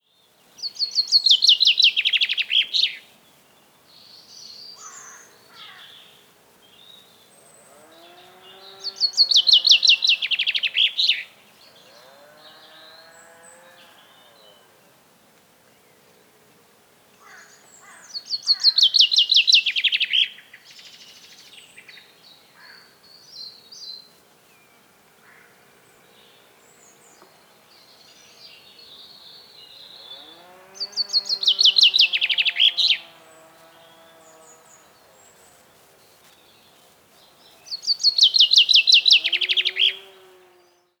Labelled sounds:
Common Chaffinch (Fringilla coelebs)
- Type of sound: song
- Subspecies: coelebs
- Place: Vaour, Tarn, Occitanie, France
- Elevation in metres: 440
- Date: 2017-03-11 12:45